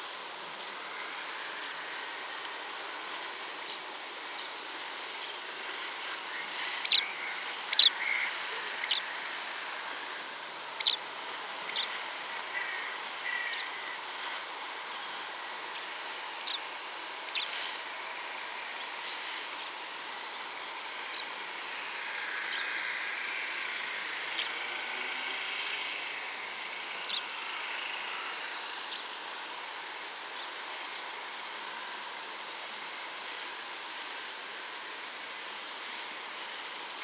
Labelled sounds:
Tawny Pipit (Anthus campestris)
- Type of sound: flight call
- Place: Buc, Yvelines, Île-de-France, France
- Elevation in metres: 150
- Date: 2019-09-01 07:00